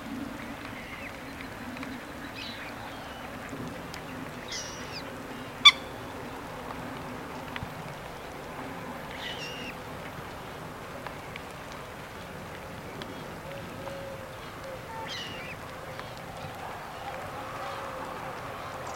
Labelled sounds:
Common Moorhen (Gallinula chloropus)
- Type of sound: begging call